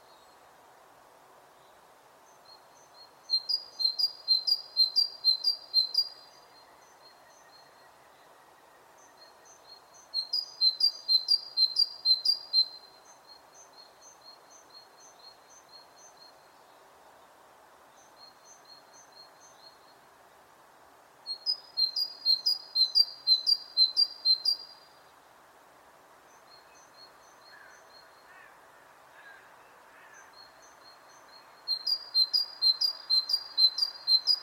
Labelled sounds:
Great Tit (Parus major)
- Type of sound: song